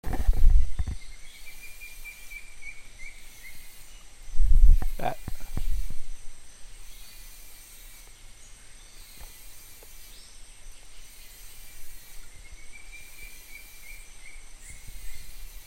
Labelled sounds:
Cocoa Woodcreeper (Xiphorhynchus susurrans)
- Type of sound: call, song
- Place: San Francisco, Antioquia (Reserva Río Claro), Colombia
- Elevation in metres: 320
- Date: 2019-01-29 13:00